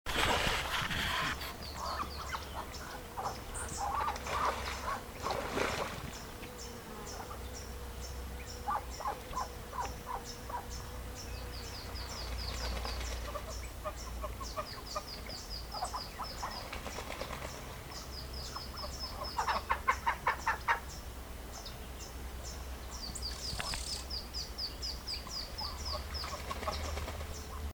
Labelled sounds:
Muscovy Duck (Cairina moschata)
- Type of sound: song
- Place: Rogitama (Reserva Principe de Arcabuco), Colombia
- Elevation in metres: 2300
- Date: 2011-12-11 08:00